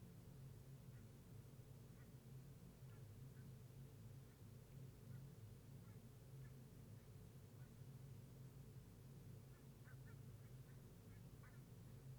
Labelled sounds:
Barnacle Goose (Branta leucopsis)
- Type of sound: nocturnal flight call